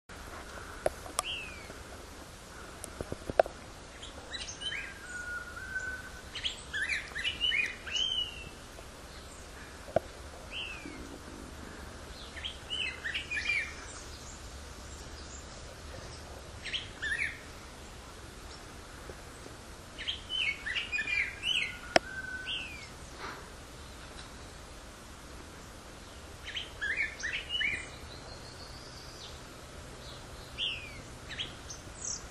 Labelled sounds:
Black-backed Grosbeak (Pheucticus aureoventris)
- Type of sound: song
- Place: Tabio, Cundinamarca, Colombia
- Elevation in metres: 2800
- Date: 2014-04-27 06:00